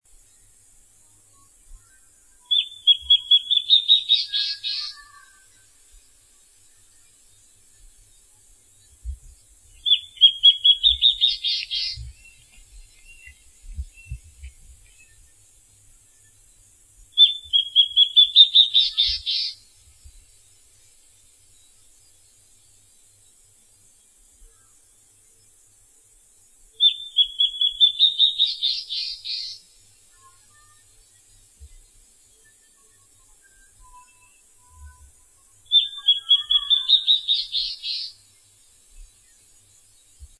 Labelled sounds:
Guianan Warbling Antbird (Hypocnemis cantator)
- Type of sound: song
- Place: Trash trail, Las Claritas, Sifontes, Bolívar, Venezuela
- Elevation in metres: 170
- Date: 2007-05-24 17:00